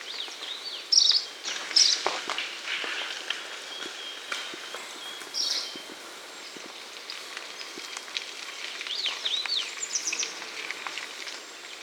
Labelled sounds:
Two-barred Warbler (Phylloscopus plumbeitarsus)
- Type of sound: call
- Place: Road to Teplie Ozera, Irkutsk Oblast, Russian Federation
- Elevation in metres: 480
- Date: 2019-06-20 05:00